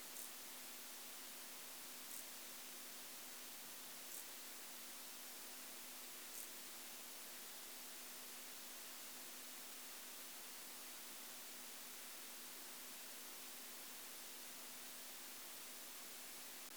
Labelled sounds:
Field Grasshopper (Chorthippus brunneus)
- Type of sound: calling song